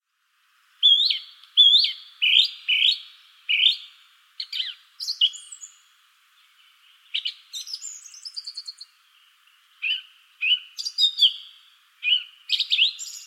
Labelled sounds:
Song Thrush (Turdus philomelos)
- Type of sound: song
- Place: Riesewohld, Dithmarschen, Schleswig-Holstein, Germany
- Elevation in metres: 40
- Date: 2011-04-07